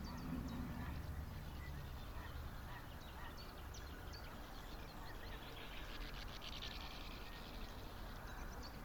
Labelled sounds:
Sand Martin (Riparia riparia)
- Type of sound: flight call
- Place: Region Hannover (near Uetze), Niedersachsen, Germany
- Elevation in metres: 50
- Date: 2021-04-30 13:05
- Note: Not modified, recorded with Olympus LS-P2